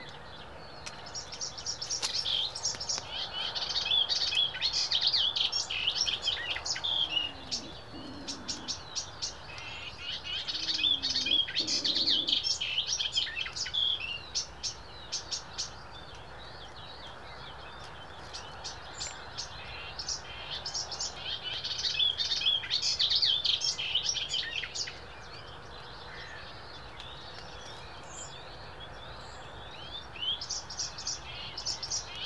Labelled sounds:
Melodious Warbler (Hippolais polyglotta)
- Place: Arrondissement de Clermont (near Airion), Oise, Hauts-de-France, France
- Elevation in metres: 80
- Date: 2021-06-29 07:00
- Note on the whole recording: Hello again ! I would like to know which bird is singing on the recording. I thought about a garden warbler. I tested on Birdnet and Merlin apps but I am not quite very sure. If someone could tell me, Thank you very much